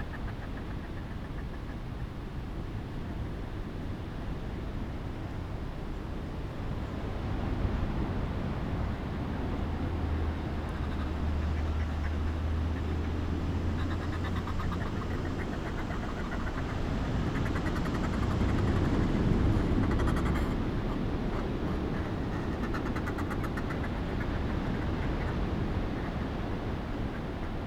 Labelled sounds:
Northern Fulmar (Fulmarus glacialis)
- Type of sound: call